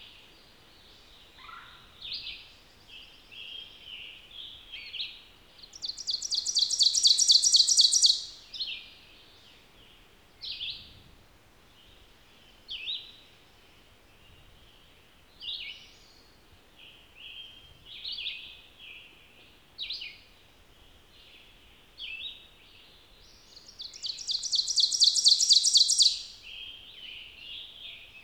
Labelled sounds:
Ovenbird (Seiurus aurocapilla)
- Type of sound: song